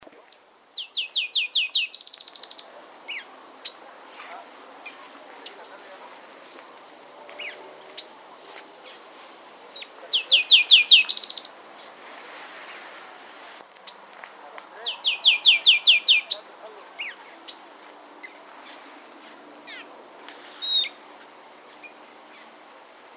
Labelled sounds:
Golden Vireo (Vireo hypochryseus)
- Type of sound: song
- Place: Monte Alban, Oaxaca, Mexico
- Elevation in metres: 1900
- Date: 2015-01-29 07:30